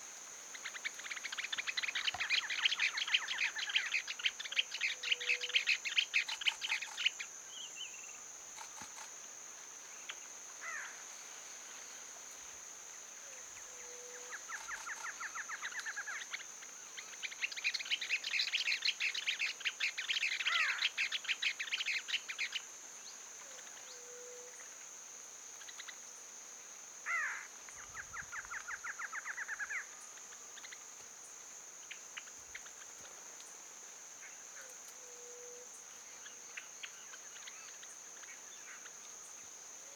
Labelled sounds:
Yellow Tyrannulet (Capsiempis flaveola)